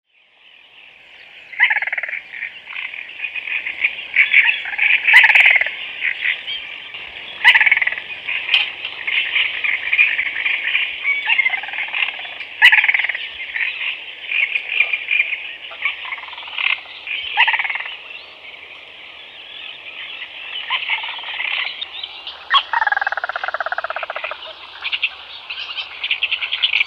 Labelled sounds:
Little Crake (Zapornia parva)
- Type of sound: song
- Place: Astana, Kazakhstan
- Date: 2002-05-22